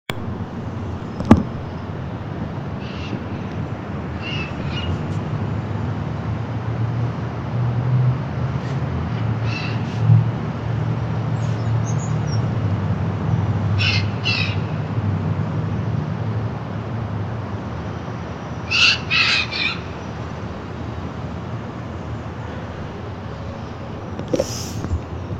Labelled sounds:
Chestnut-fronted Macaw (Ara severus)
- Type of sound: flight call
- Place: Chacao, Chacao, Distrito Capital, Venezuela
- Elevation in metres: 850
- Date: 2023-03-28 06:00